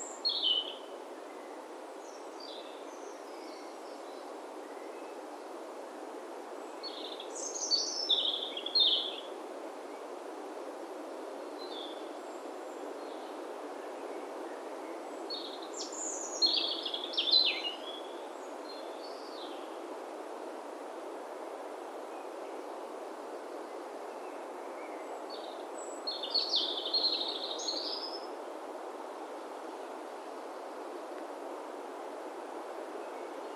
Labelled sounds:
European Robin (Erithacus rubecula)
- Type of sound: song